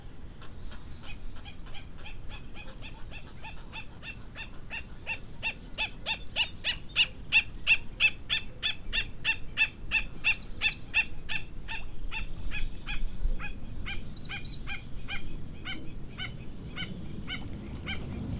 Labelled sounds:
White-backed Stilt (Himantopus melanurus)
- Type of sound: flight call
- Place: Ilha do Pontal, Piratininga, Niterói, Brazil
- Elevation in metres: 0
- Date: 2019-10-16 07:30